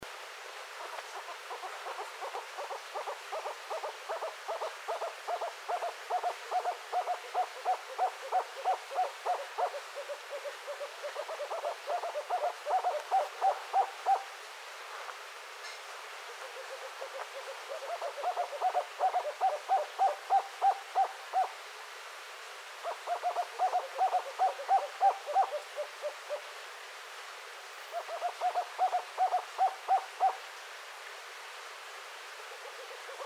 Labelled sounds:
White-throated Screech Owl (Megascops albogularis)
- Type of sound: song
- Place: Chihuana, Huancavelica dept., Peru
- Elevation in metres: 2900
- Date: 2010-07-28 20:30
- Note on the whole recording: Agitated response to whistled imitation from a pair (same as in XC153647). One of the pair was seen perched about 6m up, the other flew by but did not perch where I could see it . Humid temperate forest